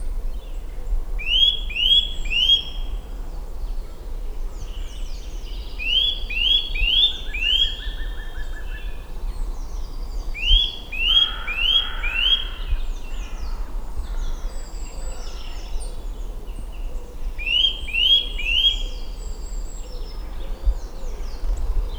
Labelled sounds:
Eurasian Nuthatch (Sitta europaea)
- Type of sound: song
- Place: Northaw, Herts, United Kingdom
- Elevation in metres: 120
- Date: 2013-03-31 07:30